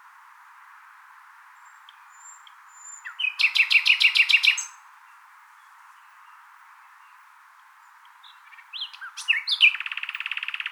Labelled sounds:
Common Nightingale (Luscinia megarhynchos)
- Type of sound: song